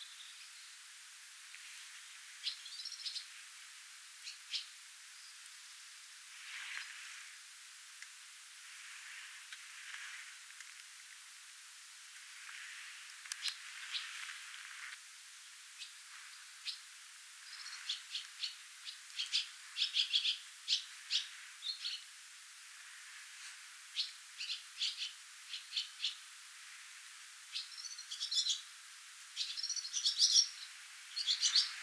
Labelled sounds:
Barn Swallow (Hirundo rustica)
- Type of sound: call